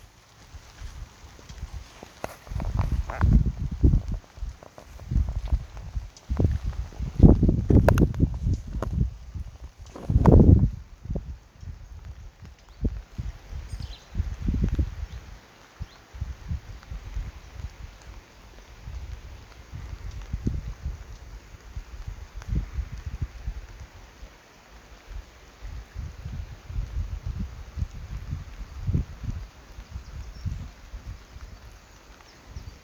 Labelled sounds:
Dusky Warbler (Phylloscopus fuscatus)
- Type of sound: call